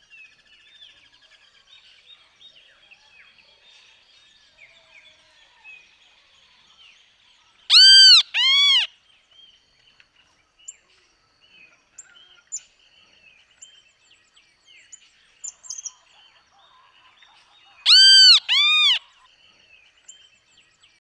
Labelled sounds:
Great Kiskadee (Pitangus sulphuratus)
- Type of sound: call